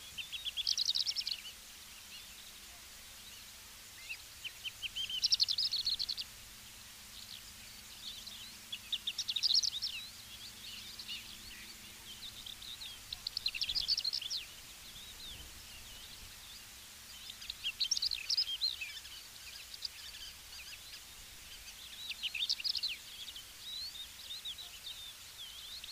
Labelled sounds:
Greater Short-toed Lark (Calandrella brachydactyla)
- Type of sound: song